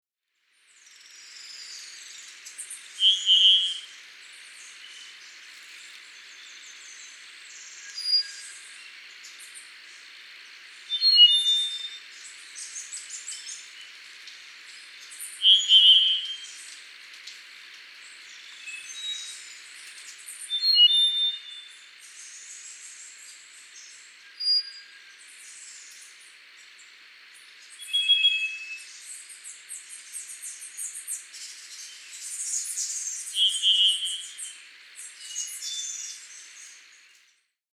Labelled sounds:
Black-faced Solitaire (Myadestes melanops)
- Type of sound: song
- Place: Tapantí NP, Cartago, Costa Rica
- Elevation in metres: 1250
- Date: 2010-03-17 07:00
- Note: (Background: Common Bush Tanager)